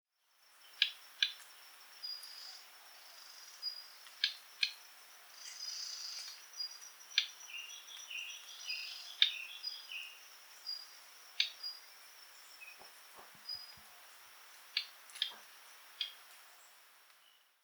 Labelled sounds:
Siberian Blue Robin (Larvivora cyane)
- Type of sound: call
- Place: Phou Phanang (SW slope), Vientiane Prefecture, Laos
- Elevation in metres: 300
- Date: 2022-11-06 07:45